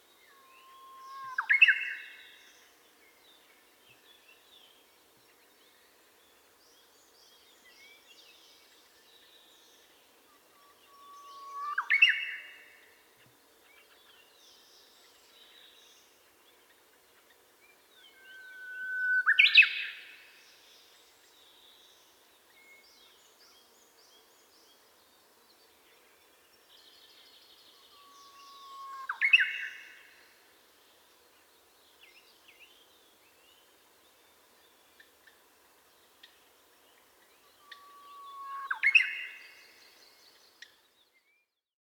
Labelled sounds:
Japanese Bush Warbler (Horornis diphone)
- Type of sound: song